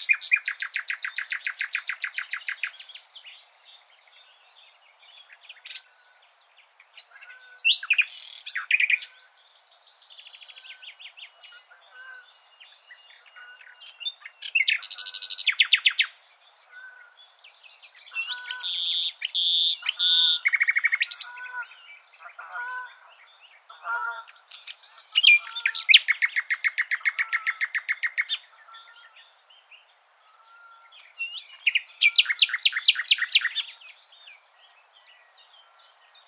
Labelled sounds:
Common Nightingale (Luscinia megarhynchos)
- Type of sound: song